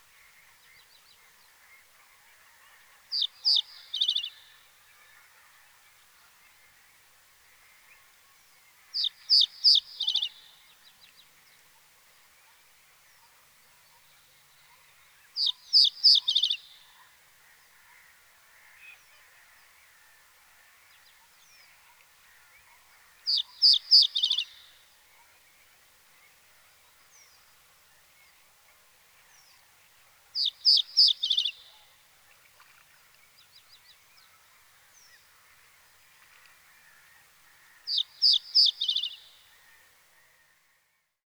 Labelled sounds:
Common Reed Bunting (Emberiza schoeniclus)
- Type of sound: song